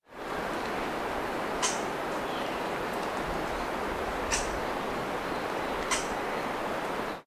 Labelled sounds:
Peruvian Recurvebill (Syndactyla ucayalae)